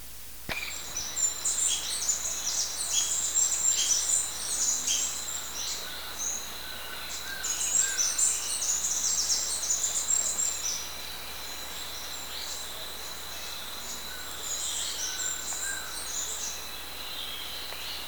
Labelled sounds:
Andean Emerald (Uranomitra franciae)
- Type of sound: song
- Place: Bremen-Quebrada Guaguas, Vereda Cruces, Filandia, Quindío, Colombia
- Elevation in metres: 1910
- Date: 2008-01-11 06:45
- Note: ID accurancy: 100%. Habitat: Low Montane humid forest. Code: OHM019A_2408 Amazilia franciae. Equipment: Marantz PMD 222 with Sennheiser ME 66, TDK 60 SA-II